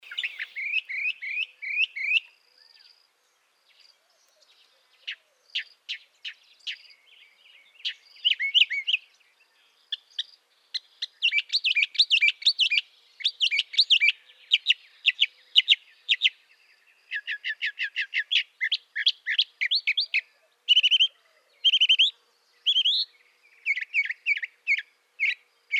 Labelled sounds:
Northern Mockingbird (Mimus polyglottos)
- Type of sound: song
- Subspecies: polyglottos
- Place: San Simon Cienega, Cochise County, Arizona, United States
- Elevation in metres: 1100
- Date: 2015-05-05 09:24
- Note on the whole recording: continued counter-singing to No 2; this is the bird I have been calling Individual No 3, and the third recording of it today